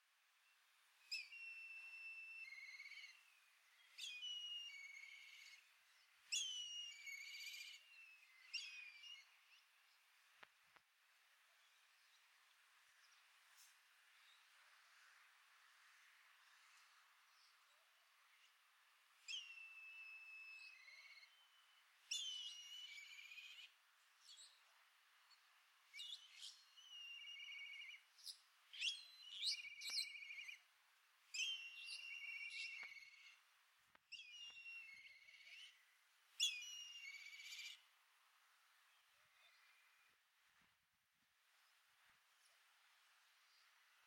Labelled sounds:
Yellow-billed Kite (Milvus aegyptius)
- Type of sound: call
- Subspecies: parasitus
- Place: Pointe des Almadies, Dakar, Senegal
- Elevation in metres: 5
- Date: 2015-08-08 07:00
- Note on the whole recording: Several birds (incl. young?) calling while perched and in flight